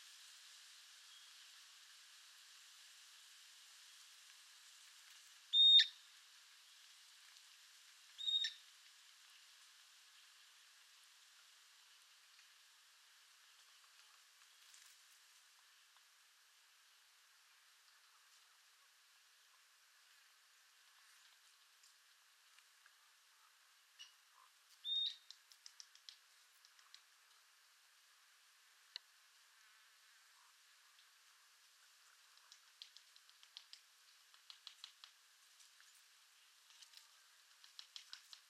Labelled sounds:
Northern Beardless Tyrannulet (Camptostoma imberbe)
- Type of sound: call